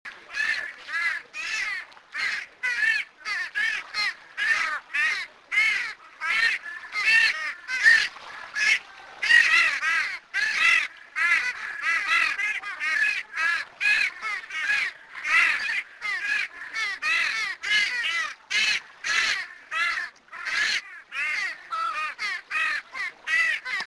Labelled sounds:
American Crow (Corvus brachyrhynchos)
- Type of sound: call
- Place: Miller's Landing, Seward, Kenai Peninsula Borough, Alaska, United States
- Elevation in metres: 0
- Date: 2014-08-07 08:00
- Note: group of adults and juveniles